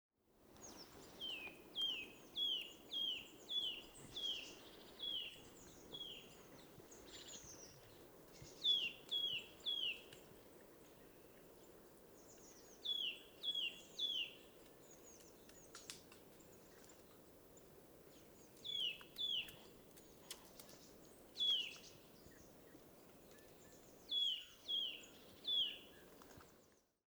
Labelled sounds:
Eurasian Nuthatch (Sitta europaea)
- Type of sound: call
- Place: Helgøya, Ringsaker, Hedmark, Norway
- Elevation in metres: 280
- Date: 2019-03-19 08:43